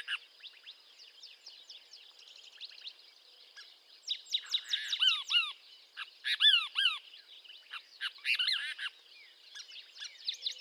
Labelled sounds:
Canyon Towhee (Melozone fusca)
- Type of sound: dawn song